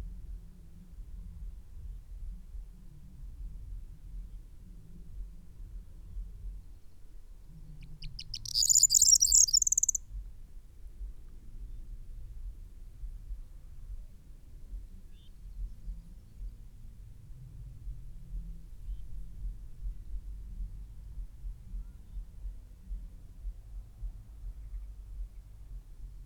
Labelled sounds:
Corn Bunting (Emberiza calandra)
- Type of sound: song